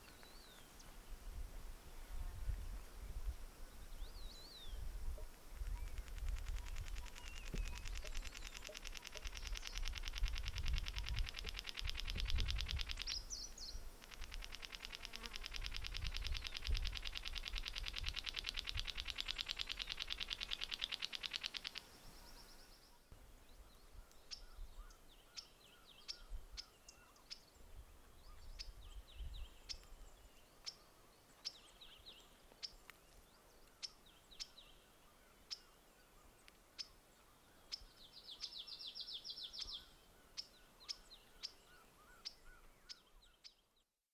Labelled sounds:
Brown Bush Warbler (Locustella luteoventris)